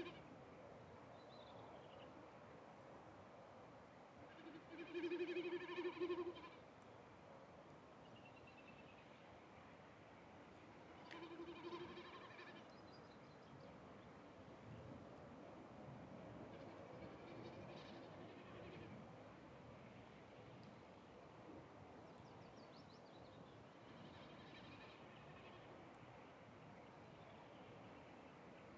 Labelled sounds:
Common Snipe (Gallinago gallinago)
- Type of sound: Flight courtship